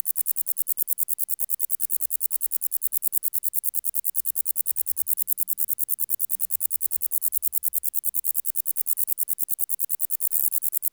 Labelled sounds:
Croatian Meadow Bush-cricket (Bicolorana kraussi)
- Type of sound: calling song